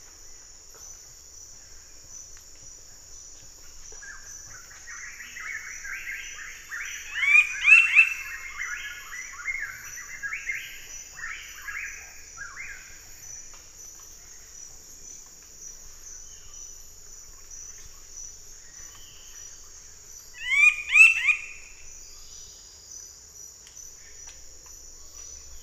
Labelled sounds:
Blue-black Kingfisher (Todiramphus nigrocyaneus)
- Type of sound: call